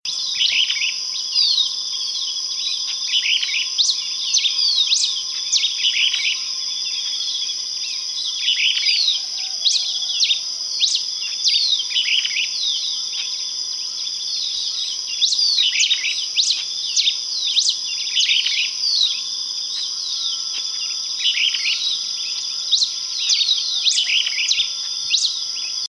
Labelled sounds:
Large Elaenia (Elaenia spectabilis)
- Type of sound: call, dawn song, song
- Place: Lagunillas, Cordillera, Santa Cruz Department, Bolivia
- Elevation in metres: 900
- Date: 2018-12-13 04:50
- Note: dawn song, in brush about 1 m from ground